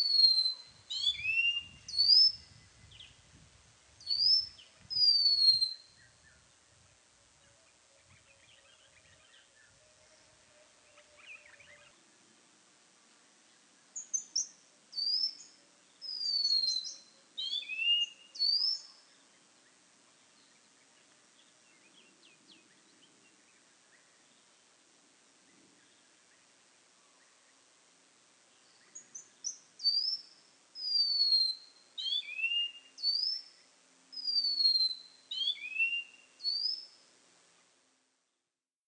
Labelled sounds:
Boulder Chat (Pinarornis plumosus)